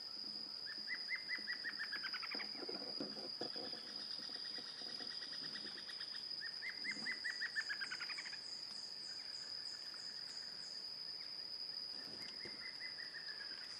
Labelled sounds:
Plain Antvireo (Dysithamnus mentalis)
- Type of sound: song
- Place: Mata azul - Mundo Novo, Goiás, Brazil
- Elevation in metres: 280
- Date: 2024-05-03 7:45